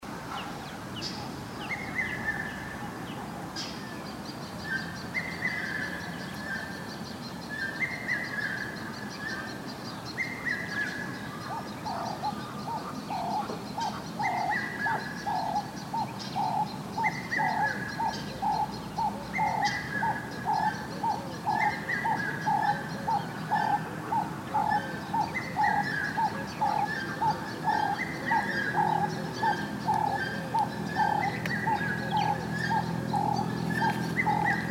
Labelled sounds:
Red-chested Cuckoo (Cuculus solitarius)
- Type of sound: song
- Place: Malewa, Naivasha, Nakuru County, Kenya
- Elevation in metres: 1900
- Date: 2019-09-17 07:00
- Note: There are also some fledglings begging in the background